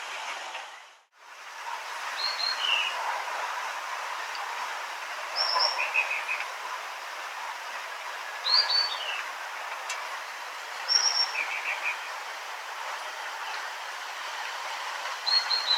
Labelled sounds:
African Grey Flycatcher (Melaenornis microrhynchus)
- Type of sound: song